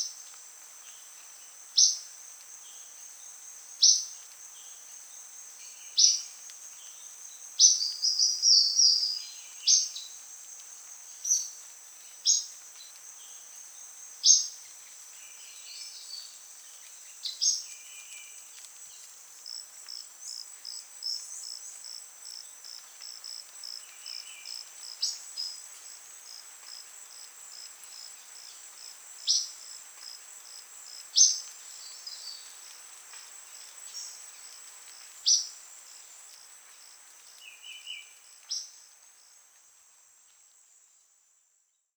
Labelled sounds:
Acadian Flycatcher (Empidonax virescens)
- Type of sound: call